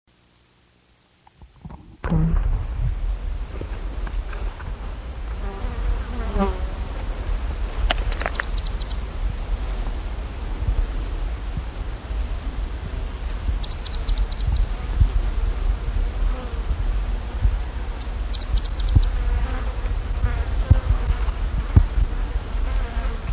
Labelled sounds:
White-bellied Tyrannulet (Serpophaga munda)
- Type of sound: call
- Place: Heath River Wildlife Center, Rio Heath, La Paz, Bolivia
- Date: 2005-05-10 12:52